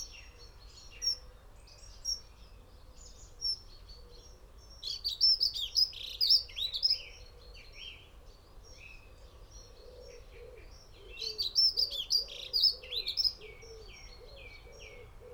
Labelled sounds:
Dunnock (Prunella modularis)
- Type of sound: call